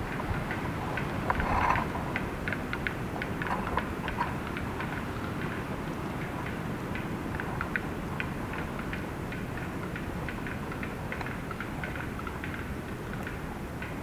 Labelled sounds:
Black-billed Capercaillie (Tetrao urogalloides)
- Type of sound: song